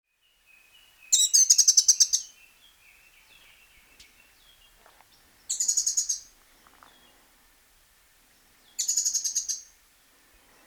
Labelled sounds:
African Dusky Flycatcher (Muscicapa adusta)
- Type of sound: call
- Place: Mutinondo Wilderness area, Northern Province, Zambia
- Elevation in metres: 1500
- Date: 2021-08-01